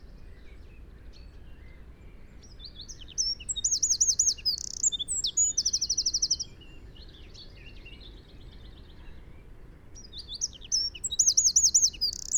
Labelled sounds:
Eurasian Wren (Troglodytes troglodytes)
- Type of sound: song
- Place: Ryedale District (near West Lutton), North Yorkshire, England, United Kingdom
- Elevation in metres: 100
- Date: 2016-04-06 07:01
- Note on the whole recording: Wren song ... not filtered ... parabolic ... windy